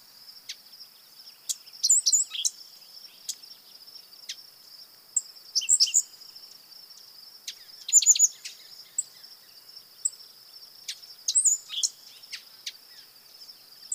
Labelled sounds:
Five-striped Sparrow (Amphispizopsis quinquestriata)